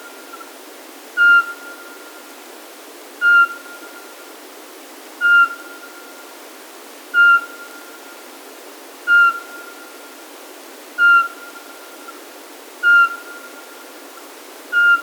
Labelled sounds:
Eurasian Pygmy Owl (Glaucidium passerinum)
- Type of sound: song